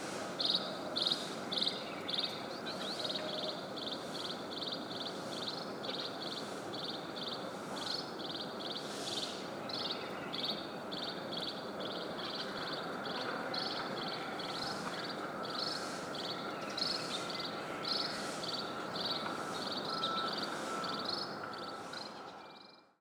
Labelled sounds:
White-rumped Munia (Lonchura striata)